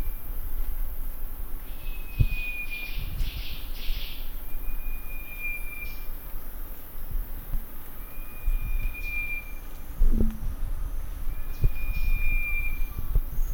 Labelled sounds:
Winifred's Warbler (Scepomycter winifredae)
- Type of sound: song